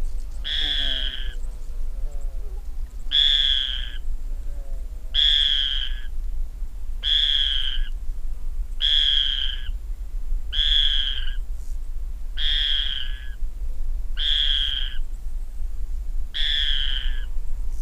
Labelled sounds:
Ocellated Crake (Micropygia schomburgkii)
- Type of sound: song